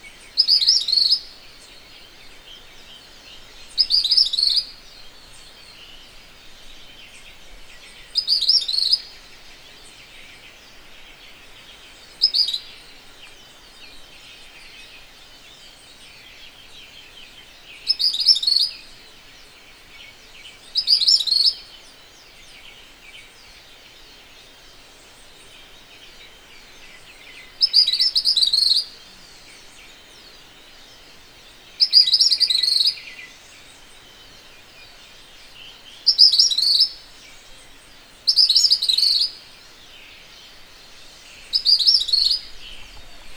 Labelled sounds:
Grey Kingbird (Tyrannus dominicensis)
- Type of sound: song